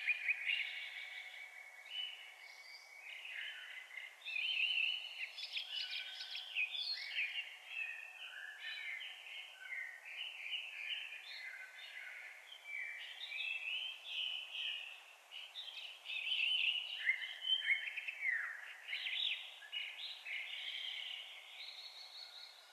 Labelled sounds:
Chinese Blackbird (Turdus mandarinus)